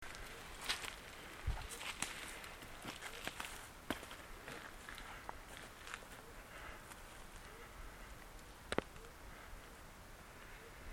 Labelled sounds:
Maroon-chested Ground Dove (Paraclaravis mondetoura)
- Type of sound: song
- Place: Reserva Biológica Volcán Pacayita, Departamento de Lempira, Honduras
- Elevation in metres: 2100
- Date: 2017-09-04 12:00
- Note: A separate cut of the same individual was uploaded to Macaulay Library